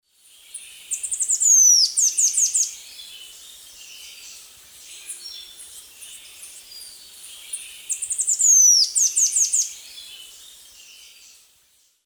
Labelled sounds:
Montane Woodcreeper (Lepidocolaptes lacrymiger)
- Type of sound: song
- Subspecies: aequatorialis
- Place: Napo: 'Cabañas San Isidro', 1-2 km SW Cosanga, Ecuador
- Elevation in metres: 2000
- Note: Moore et al. 2013: Bird Sounds of Ecuador DVD At dawn. Looped one time